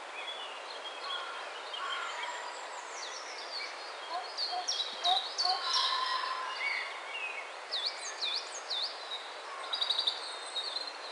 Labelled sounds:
Common Pheasant (Phasianus colchicus)